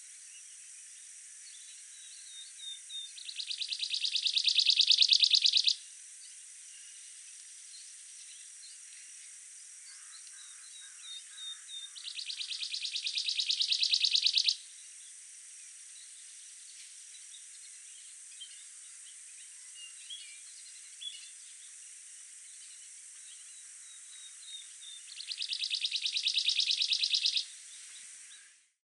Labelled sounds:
Cinnamon Bracken Warbler (Bradypterus cinnamomeus)
- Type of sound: song